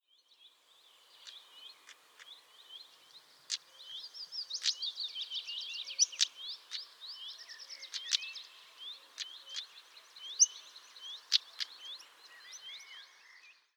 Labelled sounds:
European Stonechat (Saxicola rubicola)
- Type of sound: call
- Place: Hoenderloo, Apeldoorn, Gelderland, Netherlands
- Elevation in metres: 40
- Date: 2021-05-14 20:39